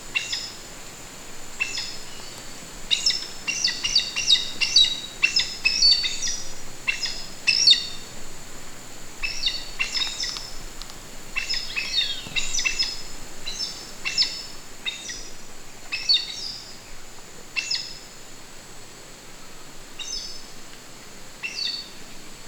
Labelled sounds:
Chestnut-eared Aracari (Pteroglossus castanotis)